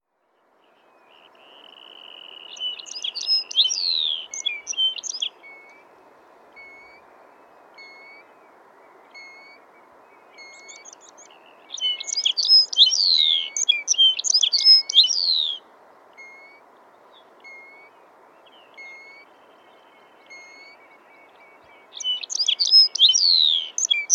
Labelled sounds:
Lapland Longspur (Calcarius lapponicus)
- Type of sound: song
- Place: Stekenjokk, Lappland, Sweden
- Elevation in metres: 800
- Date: 2020-06-11 04:00